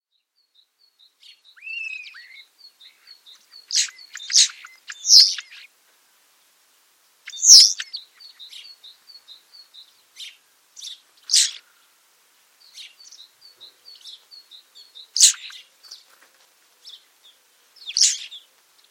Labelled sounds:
Common Starling (Sturnus vulgaris)
- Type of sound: song
- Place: Levanger, Levanger, Nord-Trøndelag, Norway
- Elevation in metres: 10
- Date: 2017-04-24 10:00